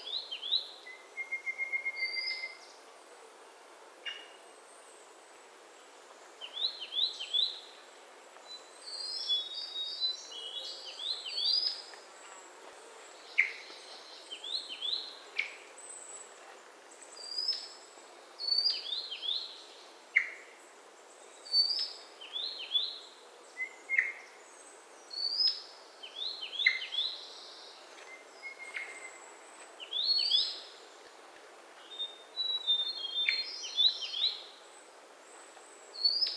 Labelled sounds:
Lady Amherst's Pheasant (Chrysolophus amherstiae)